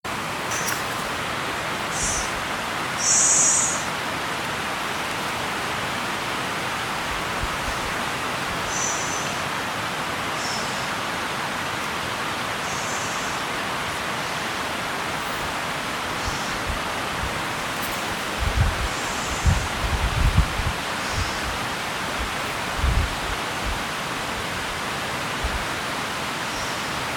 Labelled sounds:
Black-capped Gnatcatcher (Polioptila nigriceps)
- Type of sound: call
- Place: Lower Florida Canyon, Pima County, Arizona, United States
- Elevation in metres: 1400
- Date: 2019-03-05 13:00
- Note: Recorded with iPhone XR. Amplification, high pass filter, and noise reduction used in Audacity. Bird responded to 'pishing'